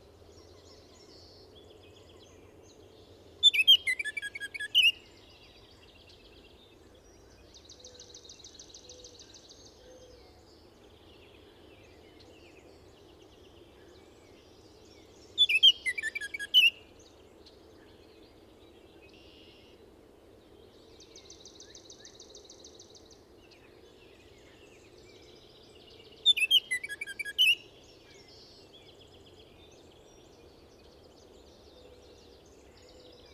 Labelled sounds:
Baltimore Oriole (Icterus galbula)
- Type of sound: song